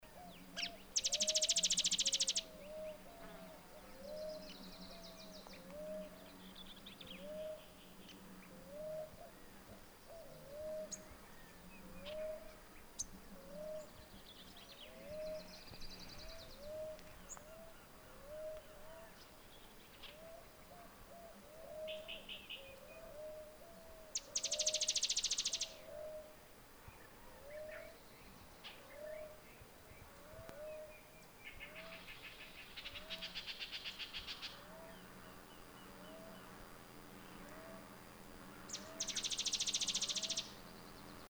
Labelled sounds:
Canyon Towhee (Melozone fusca)
- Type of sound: song
- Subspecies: mesoleuca
- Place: San Bernardino National Wildlife Refuge, Cochise County, Arizona, United States
- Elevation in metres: 1100
- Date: 2010-05-15 07:38